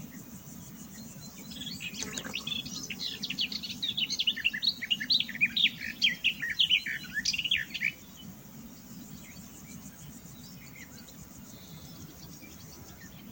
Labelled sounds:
Garden Warbler (Sylvia borin)
- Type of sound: song